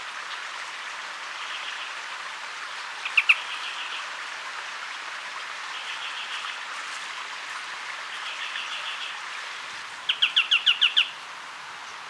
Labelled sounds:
Ochre-flanked Tapaculo (Eugralla paradoxa)